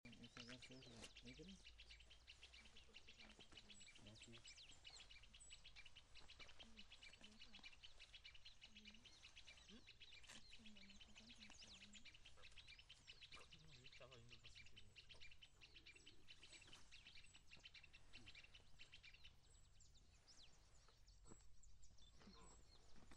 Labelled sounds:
Greater Wagtail-Tyrant (Stigmatura budytoides)
- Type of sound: song
- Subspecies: budytoides
- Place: Presa near Comarapa, Santa Cruz, Bolivia
- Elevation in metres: 1700
- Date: 2016-09-08 06:30